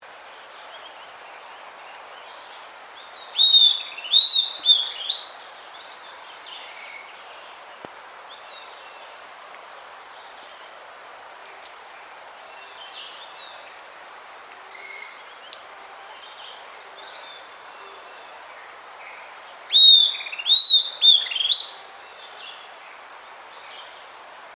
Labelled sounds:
Southern Antpipit (Corythopis delalandi)
- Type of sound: song
- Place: Green Trail, Reserva Ecológica de Guapiaçu, RJ, Brazil
- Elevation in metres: 170
- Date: 2017-09-29 08:30
- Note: About 30ft away in mature Atlantic rain forest. Heard initially and called in closer with playback